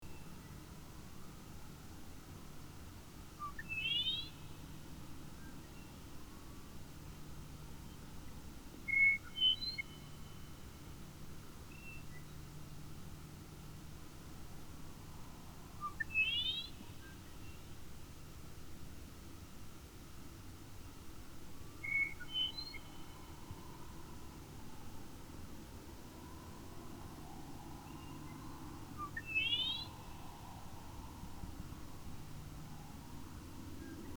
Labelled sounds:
Dupont's Lark (Chersophilus duponti)
- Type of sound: song
- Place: Campo de Belchite (near Belchite), Zaragoza, Aragón, Spain
- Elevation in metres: 260
- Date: 2006-04-01 05:30
- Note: steppe vegetation, bird singing in flight, longer original recording